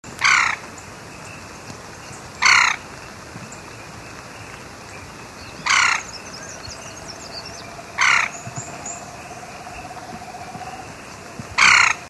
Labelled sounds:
Crimson-mantled Woodpecker (Colaptes rivolii)
- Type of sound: call
- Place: Cochabamba: 1 km NE Saila Pata, Ayopaya range, Bolivia
- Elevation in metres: 3200
- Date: 1997-10-14 9:10
- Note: Ref: NK CLXIIIB 251-256